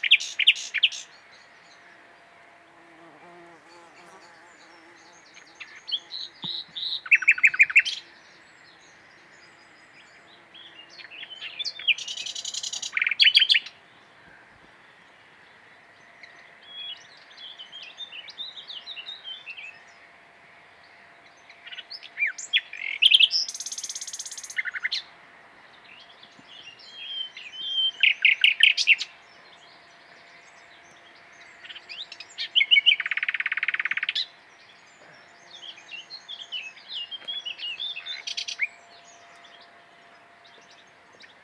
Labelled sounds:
Common Nightingale (Luscinia megarhynchos)
- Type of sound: song